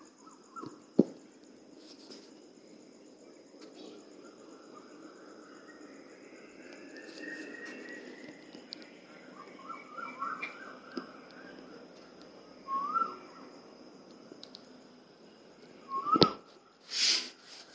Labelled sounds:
Asian Koel (Eudynamys scolopaceus)